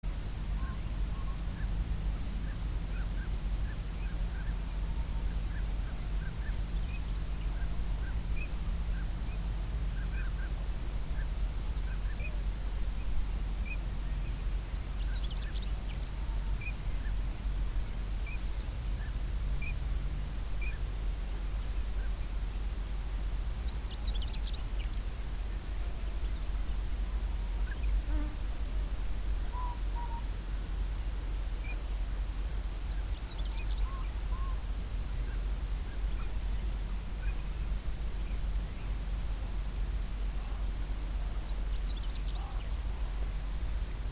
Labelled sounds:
Northern Pintail (Anas acuta)
- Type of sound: flight call
- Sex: male
- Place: Khasanskiy rayon, Primorskiy kray, Russian Federation
- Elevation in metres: 130
- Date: 2015-05-07 08:00